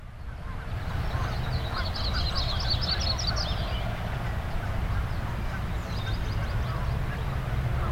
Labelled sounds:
Myrtle Warbler (Setophaga coronata)
- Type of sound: song
- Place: Great Falls, Cascade County, Montana, United States
- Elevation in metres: 1000
- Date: 2016-04-22 11:13